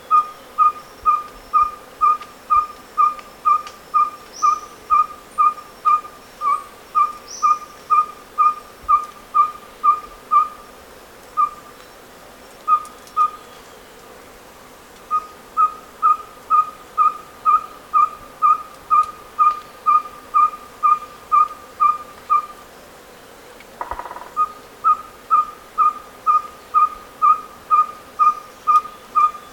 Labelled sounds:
Ferruginous Pygmy Owl (Glaucidium brasilianum)
- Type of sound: song